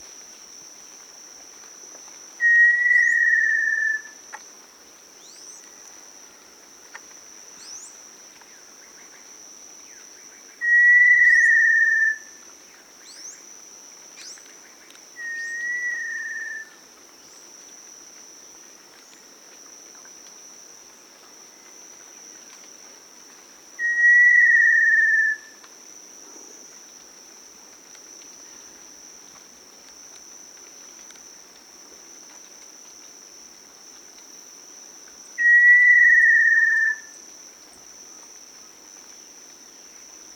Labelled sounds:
Little Tinamou (Crypturellus soui)
- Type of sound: song
- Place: Vaca Diez, Departamento del Beni, Bolivia
- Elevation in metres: 160
- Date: 2022-04-20 07:30